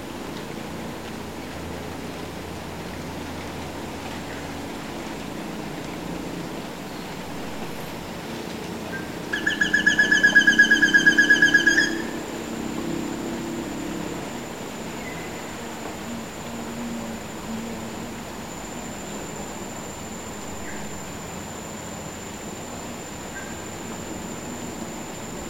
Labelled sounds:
Scarlet-rumped Cacique (Cacicus microrhynchus)
- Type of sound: duet